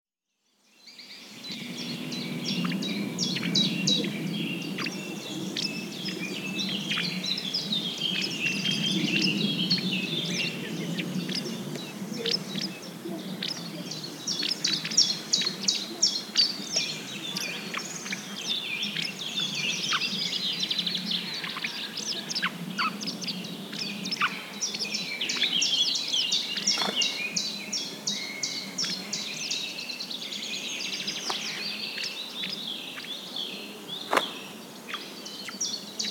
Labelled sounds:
White Wagtail (Motacilla alba)
- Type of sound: call, flight call, song
- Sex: female
- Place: Kosumce, Masovian Voivodeship, Poland
- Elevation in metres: 90
- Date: 2012-05-01 13:00
- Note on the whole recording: Two males feeding, one of them started to sing but later (from 20s) they started to fight. Small edition: denoise, gain, fades